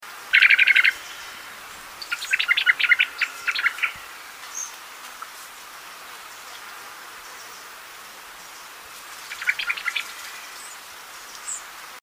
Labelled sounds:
Ochre-breasted Brushfinch (Atlapetes semirufus)
- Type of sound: song
- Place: Colonia Tovar, Aragua, Venezuela
- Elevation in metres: 2100
- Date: 2009-02-28